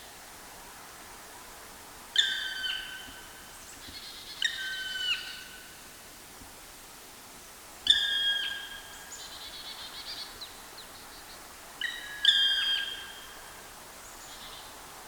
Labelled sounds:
Black Woodpecker (Dryocopus martius)